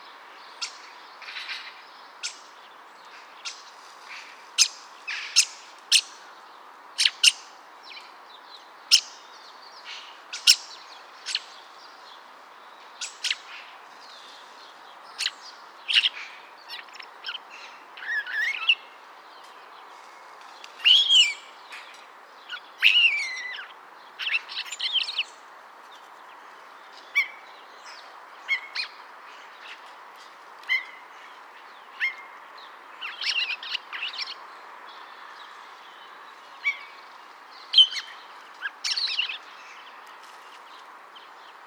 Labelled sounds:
Common Starling (Sturnus vulgaris)